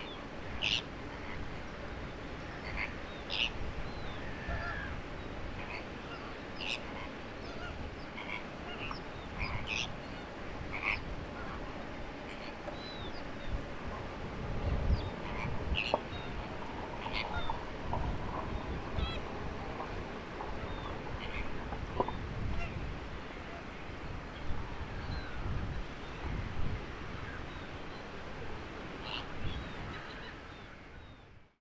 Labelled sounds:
Greater Flamingo (Phoenicopterus roseus)
- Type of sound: call